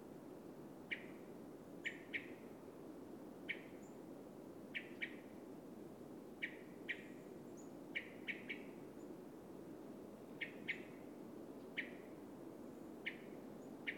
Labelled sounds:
Hermit Thrush (Catharus guttatus)
- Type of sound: call